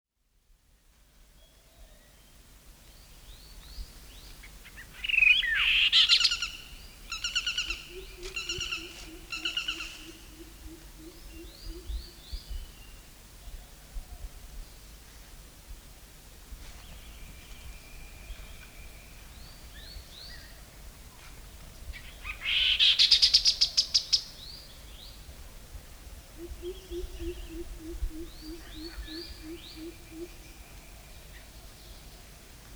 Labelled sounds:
Chestnut-capped Babbler (Timalia pileata)
- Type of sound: song
- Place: Tmat Boey, Preah Vihear Province, Cambodia
- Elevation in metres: 100